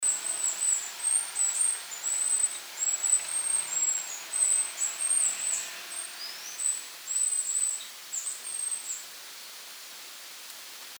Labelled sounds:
Bagobo Babbler (Leonardina woodi)
- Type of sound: song
- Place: New Bataan, Compostela Valley, Davao Region, Philippines
- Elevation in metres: 1300
- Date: 2020-02-11 07:59